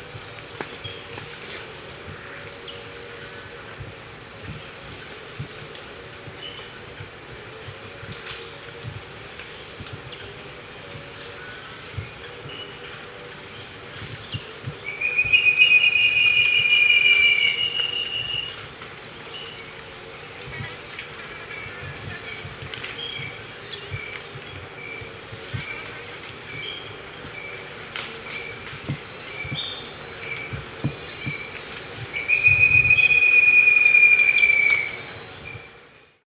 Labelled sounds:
Spot-crowned Antvireo (Dysithamnus puncticeps)
- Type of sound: song